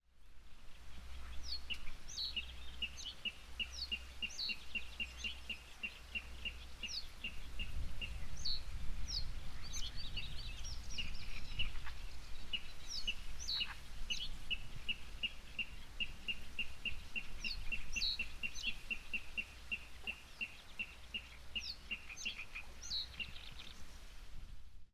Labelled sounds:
Water Rail (Rallus aquaticus)
- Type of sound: song
- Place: Nationalpark Unteres Odertal: Heuzugwiesen, Germany
- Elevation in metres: 0
- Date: 2023-06-03 13:30